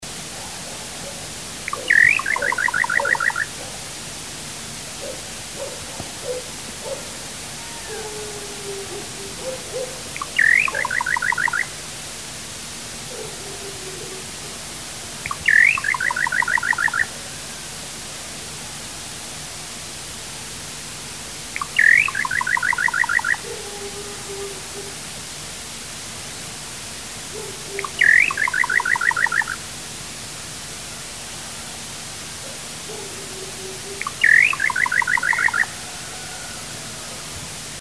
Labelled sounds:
Little Nightjar (Setopagis parvula)
- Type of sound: song
- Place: Salta: Vaqueros at Río Los Yacones, Argentina
- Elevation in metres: 1300
- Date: 2015-10-27 05:50